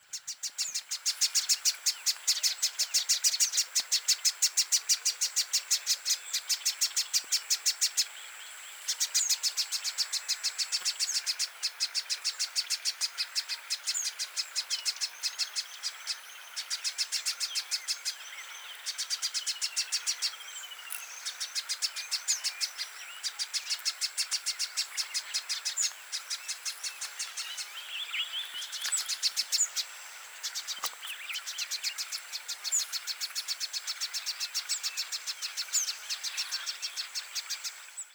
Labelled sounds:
Copper Sunbird (Cinnyris cupreus)
- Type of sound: call
- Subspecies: cupreus
- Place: Réserve de la Rusizi, Burundi
- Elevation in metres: 800
- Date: 2020-02-02 10:00
- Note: A male and female calling excitedly